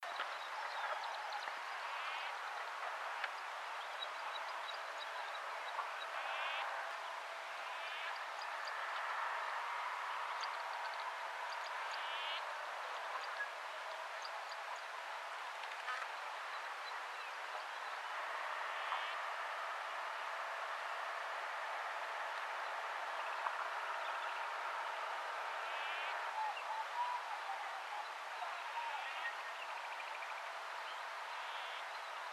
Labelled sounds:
Red-billed Teal (Anas erythrorhyncha)
- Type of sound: call
- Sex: male
- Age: adult
- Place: Makana Local Municipality, Western District, Eastern Cape, South Africa
- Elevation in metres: 600
- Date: 2020-03-04 07:00
- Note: A rather distant Red-billed Teal male calling from a shallow seasonal pan early in the morning in late summer